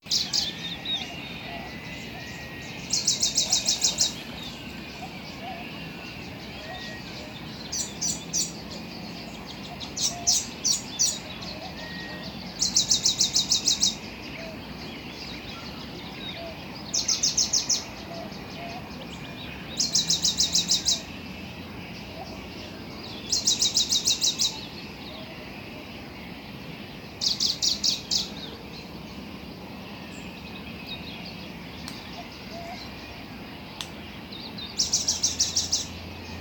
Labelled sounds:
Red-headed Myzomela (Myzomela erythrocephala)
- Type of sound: song
- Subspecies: erythrocephala
- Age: adult
- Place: Charles Darwin University, Darwin Municipality, Northern Territory, Australia
- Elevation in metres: 10
- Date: 2021-06-07 06:37